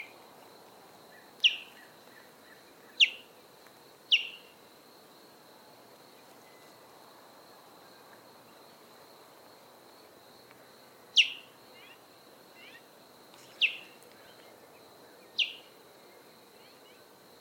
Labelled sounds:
White-tailed Kite (Elanus leucurus)
- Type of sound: call
- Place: Grasslands Park, Yolo County, CA, United States
- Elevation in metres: 10
- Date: 2020-05-29 07:00